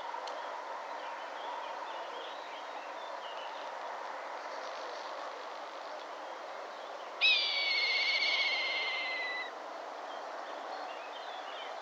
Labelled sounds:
Black Kite (Milvus migrans)
- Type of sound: flight call